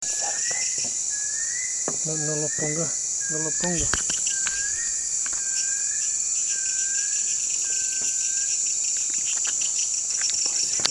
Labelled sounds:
Uniform Crake (Amaurolimnas concolor)
- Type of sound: song
- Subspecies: guatemalensis
- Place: Las Marias, Gracias a Dios Department, Honduras
- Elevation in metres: 150
- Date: 2016-09-25 18:00